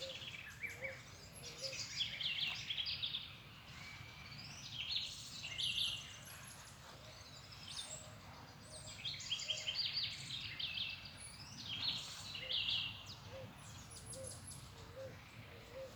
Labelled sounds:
House Wren (Troglodytes aedon)